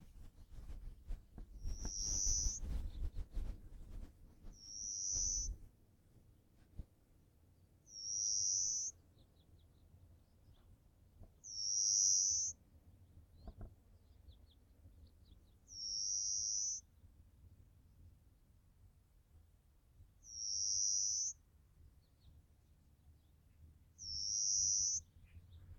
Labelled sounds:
Pale Rockfinch (Carpospiza brachydactyla)
- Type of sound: song
- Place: Ishak Pasa, Doğubeyazıt, Ağrı Province, Turkey
- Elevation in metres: 2000
- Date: 2013-07-10 07:00